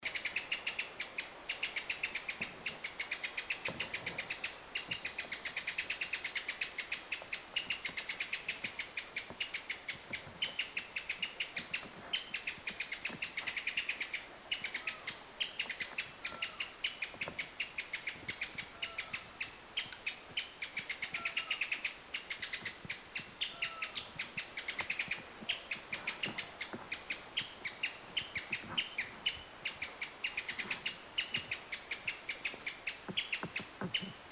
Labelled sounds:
Black-throated Shrike-Tanager (Lanio aurantius)
- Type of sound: call
- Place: Rio Bravo Research Area, Orange Walk Dist., Belize
- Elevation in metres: 100
- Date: 1994-02-20
- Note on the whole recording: Sounds like a scolding call, but I didn't note the circumstances